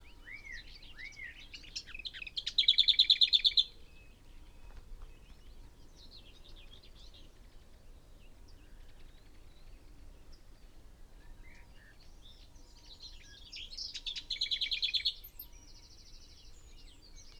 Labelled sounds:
Lesser Whitethroat (Curruca curruca)
- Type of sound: song
- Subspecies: curruca
- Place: Ryedale District (near Helperthorpe), North Yorkshire, England, United Kingdom
- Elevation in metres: 80
- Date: 2023-05-14 05:58